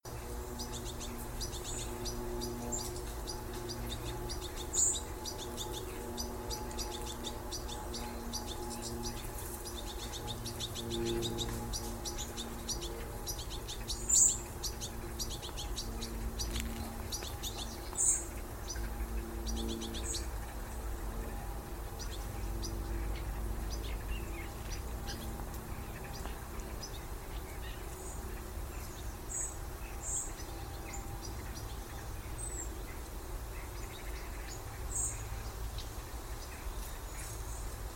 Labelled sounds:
European Goldfinch (Carduelis carduelis)
- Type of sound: begging call
- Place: Genneper Parken, Eindhoven, Noord-Brabant, Netherlands
- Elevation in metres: 20
- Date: 2020-09-10 10:04